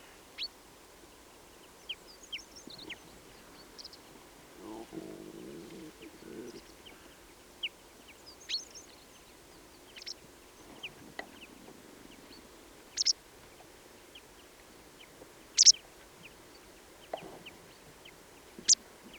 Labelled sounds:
White Wagtail (Motacilla alba)
- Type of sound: flight call
- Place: Armorique Natural Regional Park (near Ouessant), Finistère, Bretagne, France
- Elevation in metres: 30
- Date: 2018-11-02 09:00